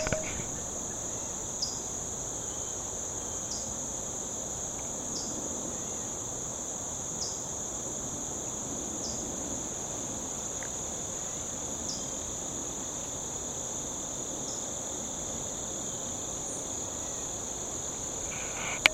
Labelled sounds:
Hooded Warbler (Setophaga citrina)
- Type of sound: call
- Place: Lexington, Middlesex, Massachusetts, United States
- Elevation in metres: 60
- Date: 2013-09-26 08:00
- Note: I made this recording thinking it was a Hooded Warbler (Setophaga citrina). In Massachusetts, USA it's a rarity, but someone had reported one at this location two days previously. I didn't see the bird except for some white flashed in the tail. I've compared the calls to other Hooded Warbler recordings from XC and they to seem to support Hooded Warbler except that this recording is missing higher harmonics and the onset of the call is slightly lower in pitch. This may be an artifact of the poor recording equipment (built-in mics only). Thanks for your feedback